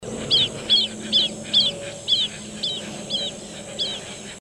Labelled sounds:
Black-bellied Whistling Duck (Dendrocygna autumnalis)
- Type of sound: call
- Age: juvenile
- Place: Playón Rio Orteguaza - Vereda Canelos, Colombia
- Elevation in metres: 240
- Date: 2021-12-16 08:30